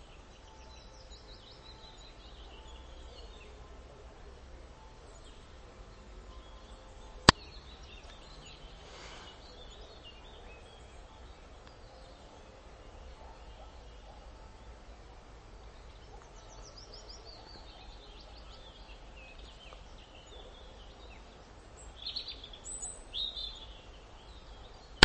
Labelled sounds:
European Robin (Erithacus rubecula)
- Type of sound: song